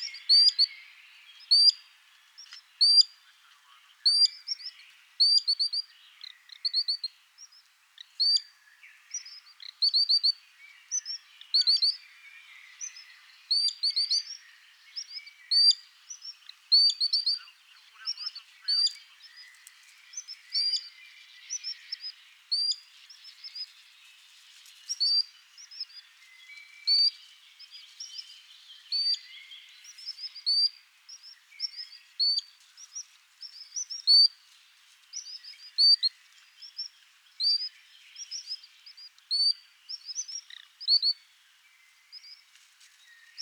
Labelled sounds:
Common Sandpiper (Actitis hypoleucos)